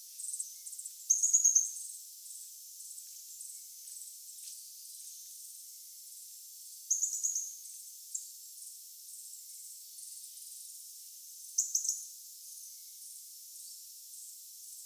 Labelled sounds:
Red-headed Tanager (Piranga erythrocephala)
- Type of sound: song